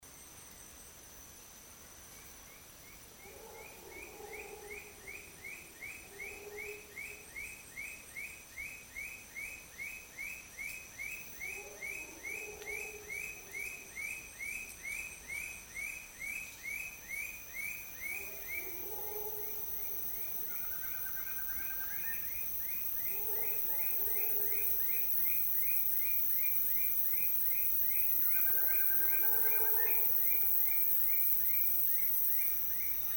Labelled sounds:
Black-breasted Puffbird (Notharchus pectoralis)
- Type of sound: song
- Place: Barro Colorado Island - 50 ha plot, Panama
- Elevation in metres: 170
- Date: 2018-04-17 08:00